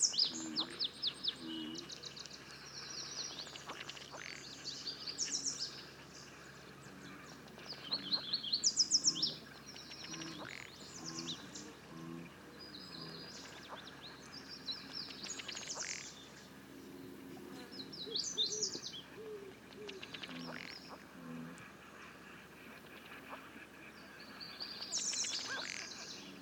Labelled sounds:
Ruddy Duck (Oxyura jamaicensis)
- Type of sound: bubble display